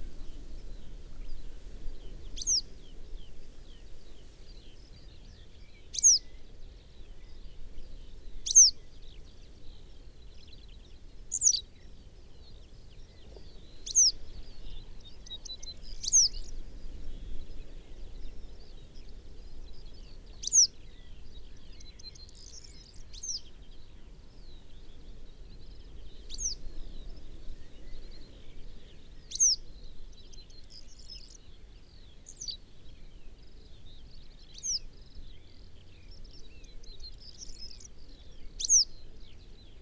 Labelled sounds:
Western Yellow Wagtail (Motacilla flava)